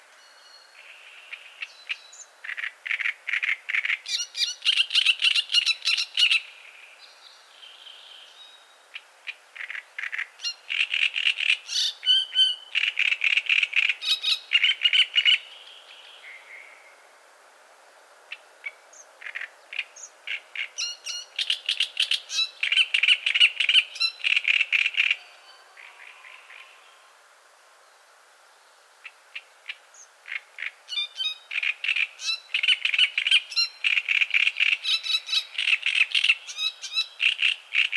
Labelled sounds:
Great Reed Warbler (Acrocephalus arundinaceus)
- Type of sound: song
- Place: Puławy (near Dęblin), Powiat rycki, Lubelskie, Poland
- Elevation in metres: 110
- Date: 2021-05-22 12:50
- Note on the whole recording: oxbow lake with reeds